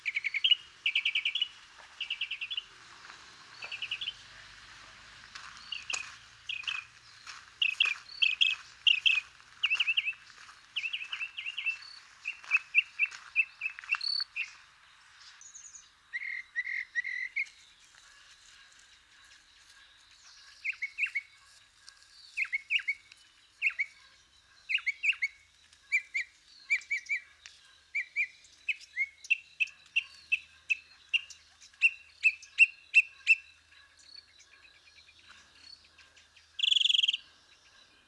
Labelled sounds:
Northern Mockingbird (Mimus polyglottos)
- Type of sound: song
- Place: Santo Tomás Mazaltepec, San Andrés Zautla, Oaxaca, Mexico
- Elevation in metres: 1700
- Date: 2023-06-27 07:08